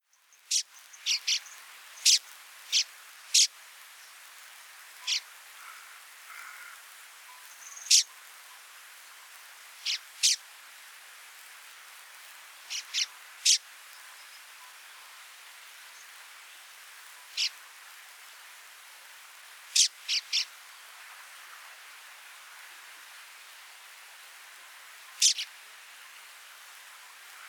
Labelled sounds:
Himalayan Beautiful Rosefinch (Carpodacus pulcherrimus)
- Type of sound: call
- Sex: male
- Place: Ghorepani, western region, Nepal
- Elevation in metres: 2560
- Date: 1987-01-06 07:30